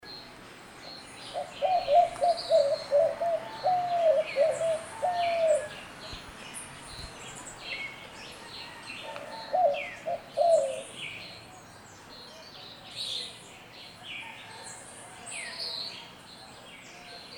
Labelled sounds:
White-winged Dove (Zenaida asiatica)
- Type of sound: song, song (long and short)
- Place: Puerto Rico Hacienda Juanita's, W of Maricao, Puerto Rico
- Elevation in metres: 500
- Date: 2009-04-01 6:50